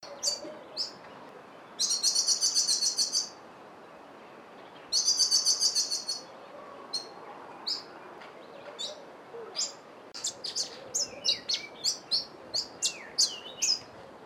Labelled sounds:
Pin-tailed Whydah (Vidua macroura)
- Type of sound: song
- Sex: male
- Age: adult
- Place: Makana Local Municipality (near Grahamstown), Western District, Eastern Cape, South Africa
- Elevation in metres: 600
- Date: 2020-03-29 10:30
- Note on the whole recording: Male bird seen singing from his calling post high in a tree in a suburban garden in the morning in autumn